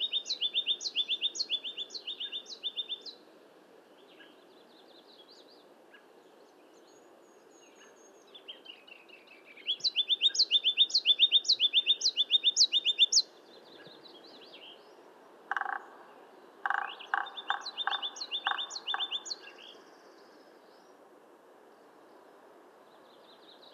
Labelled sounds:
Williamson's Sapsucker (Sphyrapicus thyroideus)